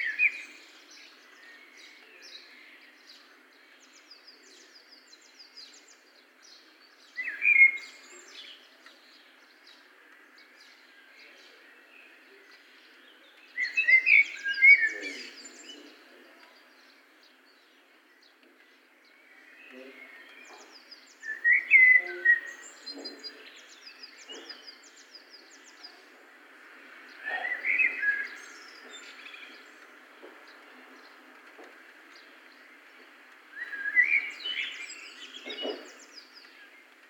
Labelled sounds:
Common Blackbird (Turdus merula)
- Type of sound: song